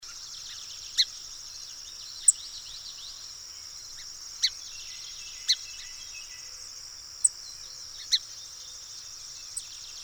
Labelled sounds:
Song Sparrow (Melospiza melodia)
- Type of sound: alarm call
- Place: Lower Moreland (near Huntingdon Valley), Montgomery, Pennsylvania, United States
- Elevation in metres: 40
- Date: 2013-07-27 08:00